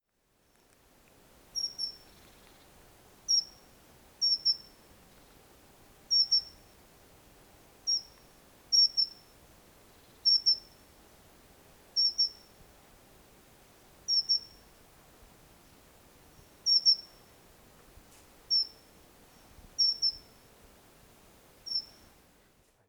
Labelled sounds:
Dunnock (Prunella modularis)
- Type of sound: alarm call
- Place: Naturpark Stromberg-Heuchelberg, Baden-Württemberg, Germany
- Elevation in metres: 340
- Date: 2016-11-29 16:00